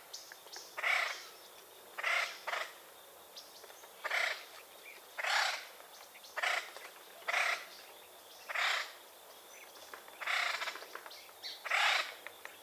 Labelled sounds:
Acorn Woodpecker (Melanerpes formicivorus)
- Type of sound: call